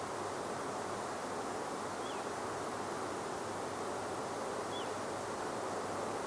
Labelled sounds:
Little Ringed Plover (Charadrius dubius)
- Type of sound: nocturnal flight call
- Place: Great Britain (near Shirley), West Midlands, England, United Kingdom
- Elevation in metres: 130
- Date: 2021-04-12 23:30
- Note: Use of High Pass Filter at 1500hz 6db roll off because of high volume of motorway noise. Recorded over a suburban garden